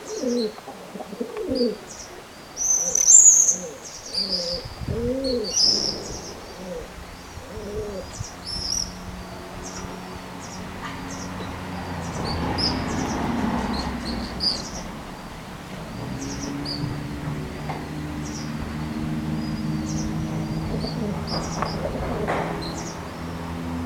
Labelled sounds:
Rock Dove (Columba livia)